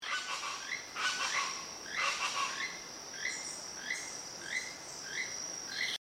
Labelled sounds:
Plain Chachalaca (Ortalis vetula)
- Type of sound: song
- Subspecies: vetula
- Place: Río Santiago Nature Resort, Masica, Atlántida, Honduras
- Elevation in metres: 160
- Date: 2014-01-01 06:30
- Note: Incomplete song bout. Second-growth humid rainforest